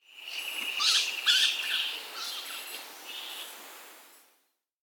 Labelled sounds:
Topknot Pigeon (Lopholaimus antarcticus)
- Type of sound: call
- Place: Eungella, Mackay Regional, Queensland, Australia
- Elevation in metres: 800
- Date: 2018-09-07 17:00
- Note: Harsh squeaking call as birds squabble in a fruiting tree